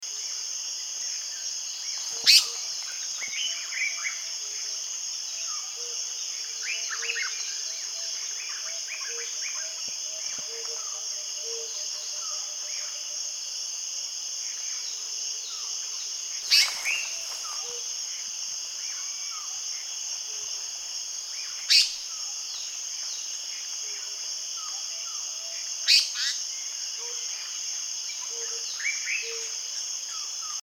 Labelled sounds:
African Paradise Flycatcher (Terpsiphone viridis)
- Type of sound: call
- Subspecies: plumbeiceps
- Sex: male
- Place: Dzalamyama - s of lodge nr dambo, Central Region, Malawi
- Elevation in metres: 1200
- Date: 2015-12-14 07:38